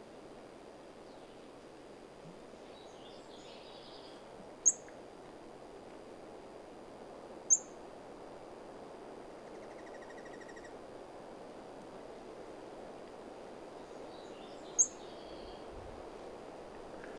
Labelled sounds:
Cordilleran Flycatcher (Empidonax occidentalis)
- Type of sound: female position note